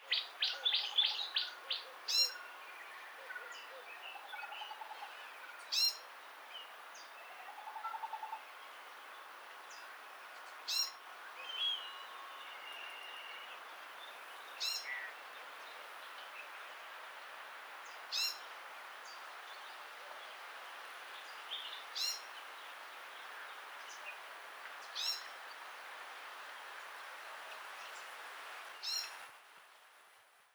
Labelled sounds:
Grey-backed Camaroptera (Camaroptera brevicaudata)
- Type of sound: call, song
- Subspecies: brevicaudata
- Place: Parc forestier de Hann, Dakar, Senegal
- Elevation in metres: 10
- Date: 2019-05-30 09:30